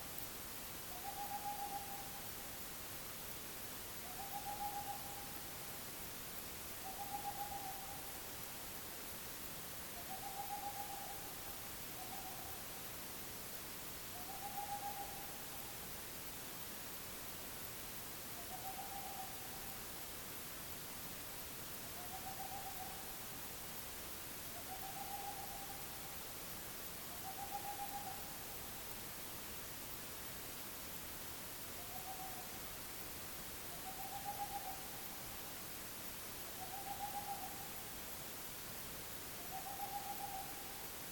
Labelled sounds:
Boreal Owl (Aegolius funereus)